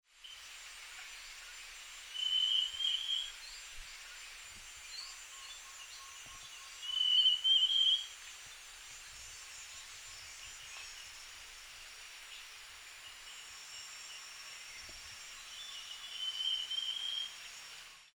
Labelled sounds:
Grey Tit-Flycatcher (Myioparus plumbeus)
- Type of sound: song
- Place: Bunyangabu, Kabarole, Western Region, Uganda
- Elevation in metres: 1300
- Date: 2015-03-04 10:30